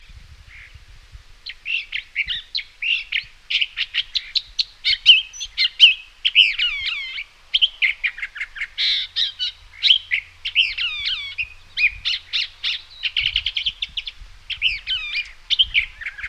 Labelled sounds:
California Thrasher (Toxostoma redivivum)
- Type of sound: song
- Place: Anza-Borrego desert, CA, United States
- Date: 2007-02-20 08:10
- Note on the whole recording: ID certainty 100%. (Archiv. tape 500 side A track 474 seq. A)